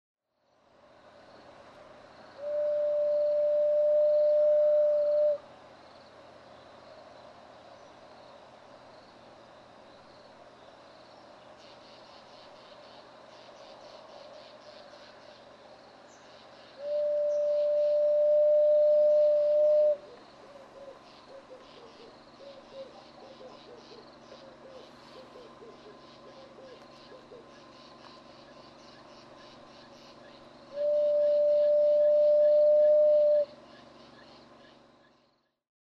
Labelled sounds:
Buff-spotted Flufftail (Sarothrura elegans)
- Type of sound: song
- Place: Creighton area, Kwazulu-Natal, South Africa
- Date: 2014-10-29 17:00